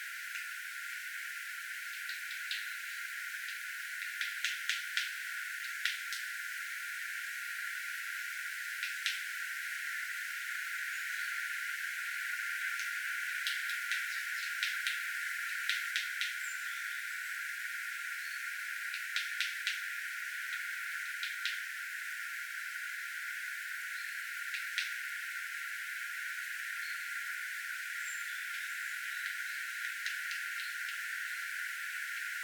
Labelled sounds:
Eurasian Nuthatch (Sitta europaea)
- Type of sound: splits wood nut (córylus avellána) on oak crust